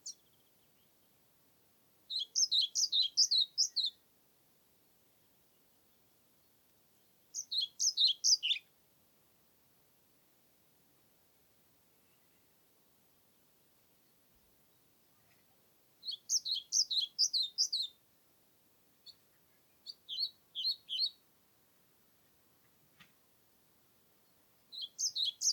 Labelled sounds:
European Pied Flycatcher (Ficedula hypoleuca)
- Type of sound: song